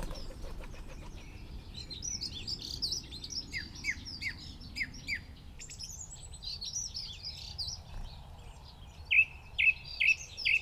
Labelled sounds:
Song Thrush (Turdus philomelos)
- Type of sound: song